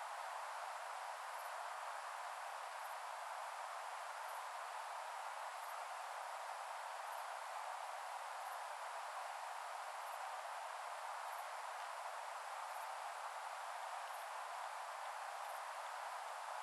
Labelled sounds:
Tawny Owl (Strix aluco)
- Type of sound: call